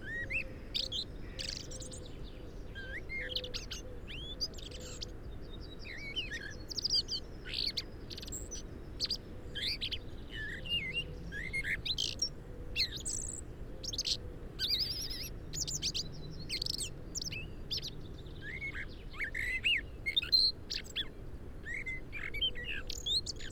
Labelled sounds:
Common Blackbird (Turdus merula)
- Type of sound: song